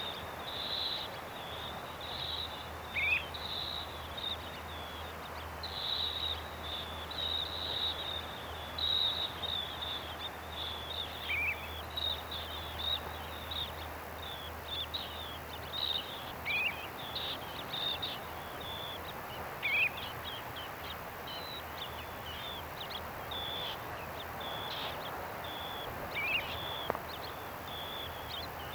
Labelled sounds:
Dunlin (Calidris alpina)